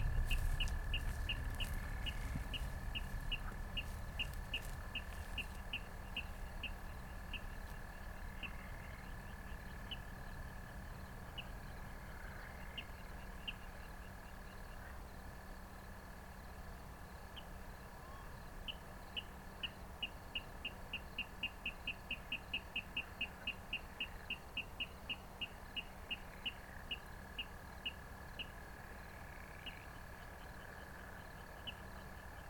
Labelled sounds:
Water Rail (Rallus aquaticus)
- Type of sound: song